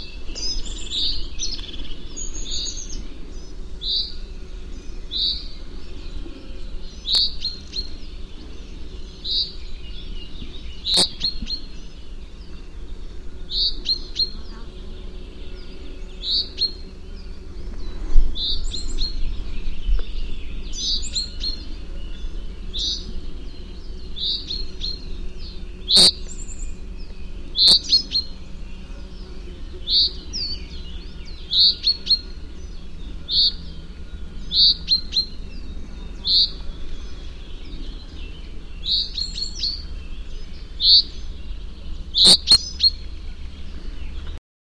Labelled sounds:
Common Chaffinch (Fringilla coelebs)
- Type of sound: call